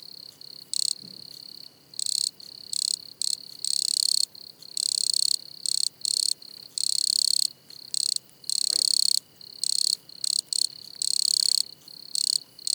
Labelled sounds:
Wood Cricket (Nemobius sylvestris)